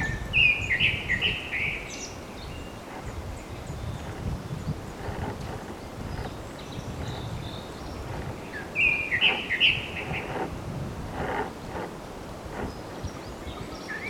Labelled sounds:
Grey-backed Thrush (Turdus hortulorum)
- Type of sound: song